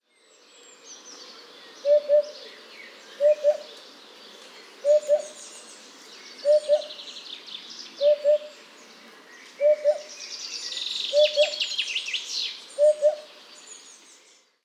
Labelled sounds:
Eurasian Hoopoe (Upupa epops)
- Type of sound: song
- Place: Winterswijk Kotten, Winterswijk, Gelderland, Netherlands
- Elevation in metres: 40
- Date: 2011-06-05 13:30